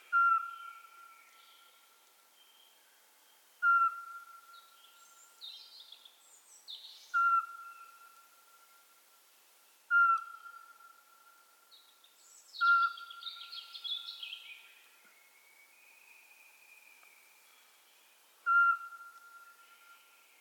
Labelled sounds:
Eurasian Pygmy Owl (Glaucidium passerinum)
- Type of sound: song